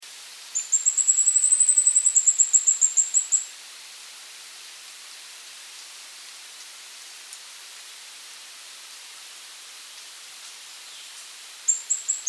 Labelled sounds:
Green-and-black Fruiteater (Pipreola riefferii)
- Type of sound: song
- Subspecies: confusa
- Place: Tapichalaca NR, Zamora Chinchipe, Ecuador
- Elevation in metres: 2600
- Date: 2018-03-10